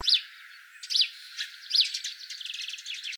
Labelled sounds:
House Sparrow (Passer domesticus)
- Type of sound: call
- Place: Gedser, Danmarksgade, Denmark
- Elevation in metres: 0
- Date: 2017-04-17 07:01